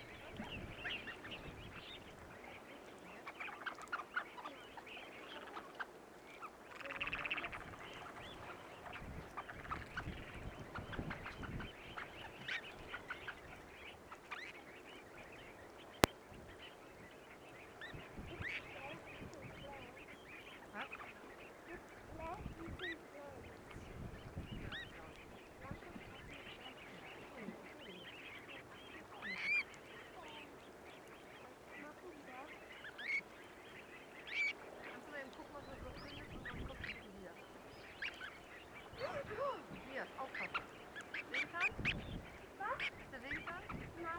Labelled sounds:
Dunlin (Calidris alpina)